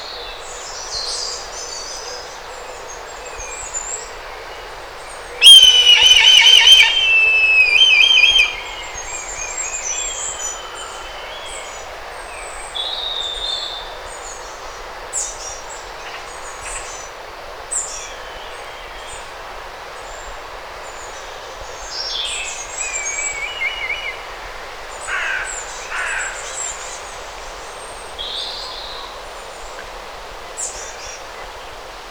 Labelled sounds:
Red Kite (Milvus milvus)
- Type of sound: call